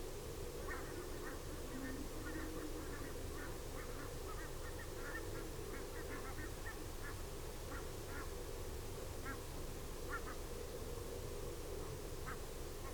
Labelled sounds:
Barnacle Goose (Branta leucopsis)
- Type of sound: nocturnal flight call
- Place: Tjele, Viborg Municipality, Central Denmark Region, Denmark
- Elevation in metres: 10
- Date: 2024-03-26 05:00